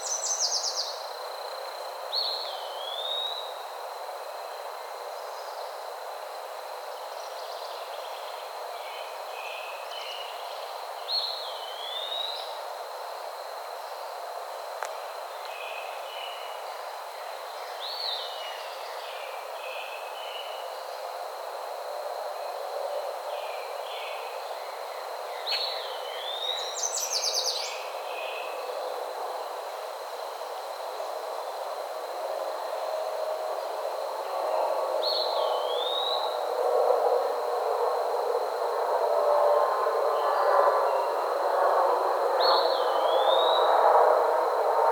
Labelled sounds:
Eastern Wood Pewee (Contopus virens)
- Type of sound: song